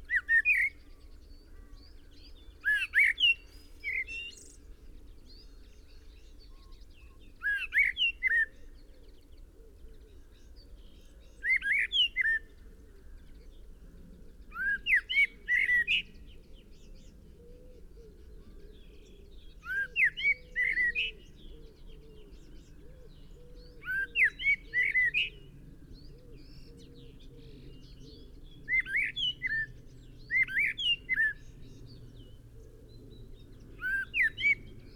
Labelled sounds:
Common Blackbird (Turdus merula)
- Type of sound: song